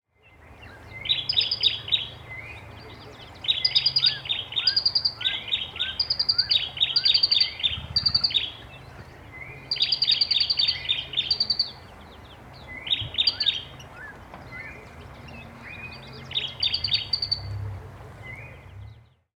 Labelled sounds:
Bar-throated Apalis (Apalis thoracica)
- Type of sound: song
- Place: Mogalakwena (near Melk River), Waterberg District Municipality, Limpopo, South Africa
- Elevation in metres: 1200
- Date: 2023-09-11 08:30